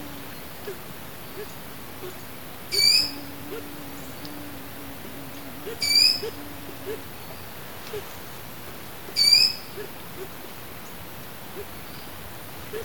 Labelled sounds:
Santa Marta Antpitta (Grallaria bangsi)
- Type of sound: song
- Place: San Lorenzo Ridge, Santa Marta Mountains, Colombia
- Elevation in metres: 2600
- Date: 2019-12-04 10:42